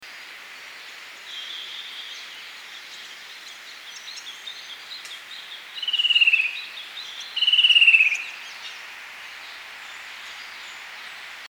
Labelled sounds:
Fan-tailed Cuckoo (Cacomantis flabelliformis)
- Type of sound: song
- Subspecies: flabelliformis
- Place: Adventure Bay, Tasmania, Australia
- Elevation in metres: 0
- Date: 2015-11-01 11:23